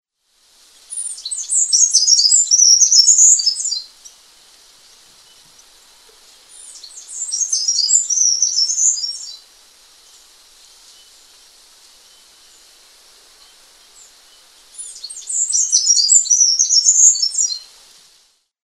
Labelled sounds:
Mountain Wren (Troglodytes solstitialis)
- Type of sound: song
- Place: Dinira National Park, Lara, Venezuela
- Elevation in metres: 2400
- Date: 2000-07-23 09:00
- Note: ID certainty 100%. (Archiv. tape 111 side B track 22 seq. B)